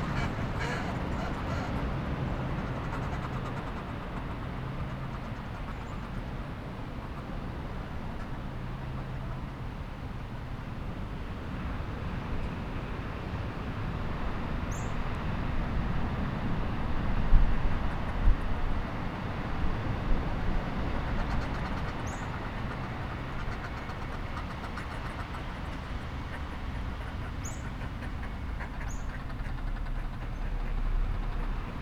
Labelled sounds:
Northern Fulmar (Fulmarus glacialis)
- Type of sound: call